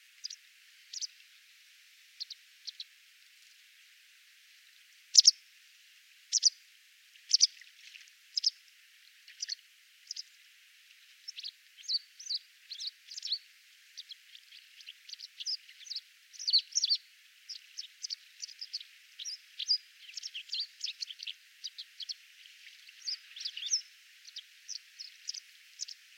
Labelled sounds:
White Wagtail (Motacilla alba)
- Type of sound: song